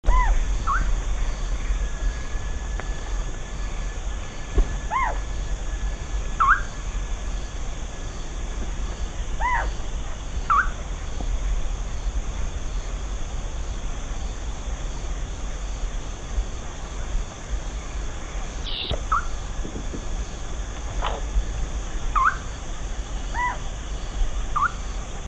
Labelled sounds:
Short-tailed Nighthawk (Lurocalis semitorquatus)
- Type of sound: song
- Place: Aguará Ñu, Canindeyú, Paraguay
- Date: 1997-07-12 19:00